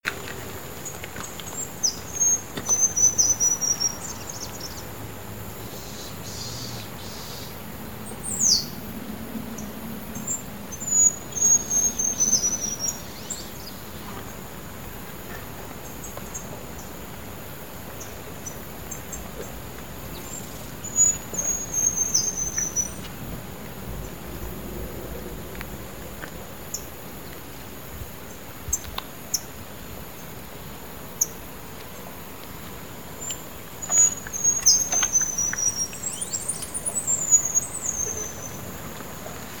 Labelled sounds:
Golden-eyed Flowerpiercer (Diglossa glauca)
- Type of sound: song
- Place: Hacia el mirador de las aves, Mocoa, Putumayo, Colombia
- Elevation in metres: 1600
- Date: 2018-11-29 11:10